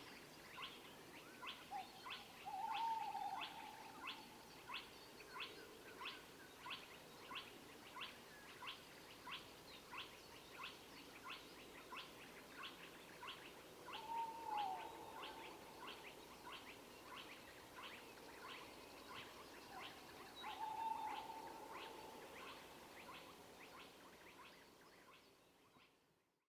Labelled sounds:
Tawny Owl (Strix aluco)